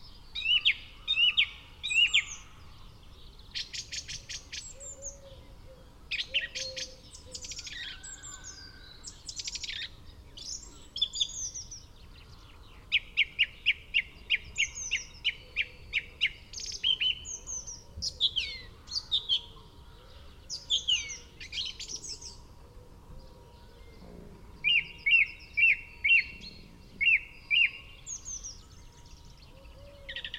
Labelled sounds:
Song Thrush (Turdus philomelos)
- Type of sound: song